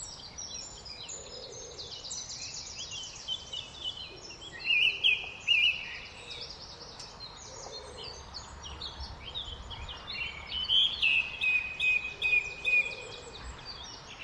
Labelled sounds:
Song Thrush (Turdus philomelos)
- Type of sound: song